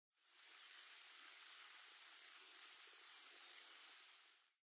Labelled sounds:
Grasshopper Sparrow (Ammodramus savannarum)
- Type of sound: call
- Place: San Rafael Grasslands (near Patagonia), Santa Cruz County, Arizona, United States
- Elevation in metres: 1500
- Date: 2012-02-11 07:00